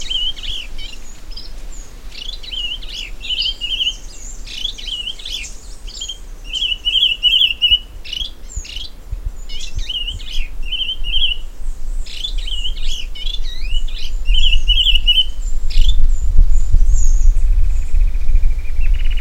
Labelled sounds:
Ashy-headed Greenlet (Hylophilus pectoralis)
- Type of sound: call, song
- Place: Goianápolis, Goiás, Brazil
- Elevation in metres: 1000
- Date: 2019-03-23 09:30